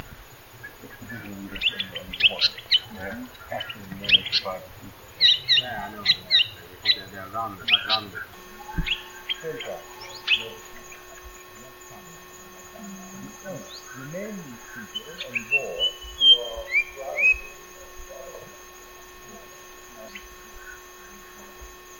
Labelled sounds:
White-browed Fantail (Rhipidura aureola)
- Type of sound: call, song
- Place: Tmat Boey, Preah Vihear Province, Cambodia
- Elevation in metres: 70
- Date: 2015-02-08 17:30